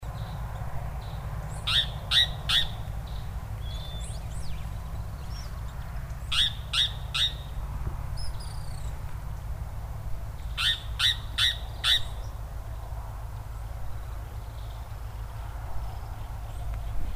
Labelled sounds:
Crested Gallito (Rhinocrypta lanceolata)
- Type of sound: alarm call
- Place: Aeropuerto de la ciudad de Catamarca, Catamarca, Argentina
- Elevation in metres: 200
- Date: 2012-04-25